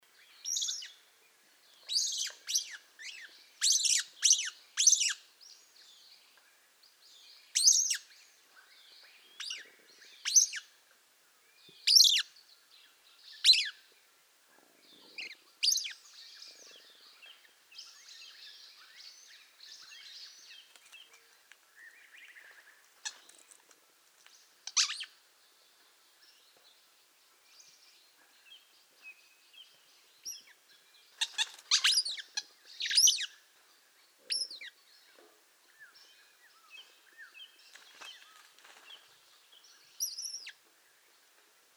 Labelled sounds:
Sulphur-bellied Flycatcher (Myiodynastes luteiventris)
- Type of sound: call
- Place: Rancho Santa Barbara, Sonora, Mexico
- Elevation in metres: 1200
- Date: 2018-05-13 06:33
- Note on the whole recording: two birds high in a pine tree